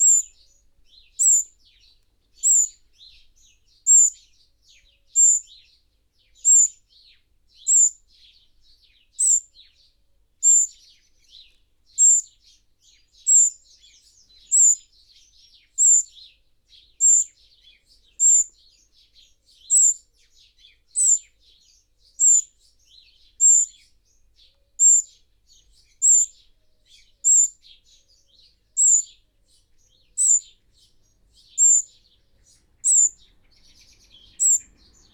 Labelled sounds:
Eurasian Wren (Troglodytes troglodytes)
- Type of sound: call
- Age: juvenile
- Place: Ryedale District (near Helperthorpe), North Yorkshire, England, United Kingdom
- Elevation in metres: 80
- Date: 2015-06-11 05:00
- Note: Juvenile wren calls ... not filtered ... parabolic